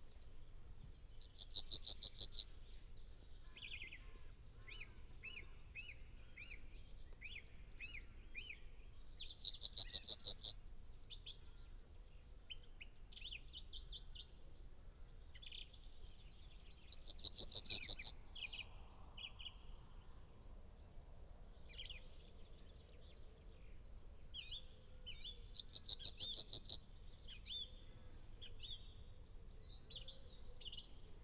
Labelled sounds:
Yellowhammer (Emberiza citrinella)
- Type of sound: song